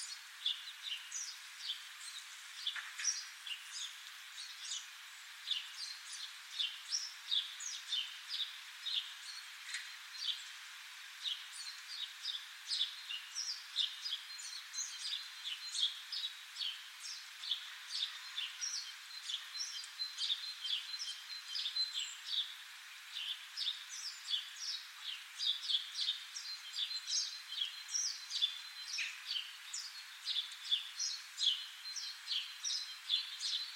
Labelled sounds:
House Sparrow (Passer domesticus)
- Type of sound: call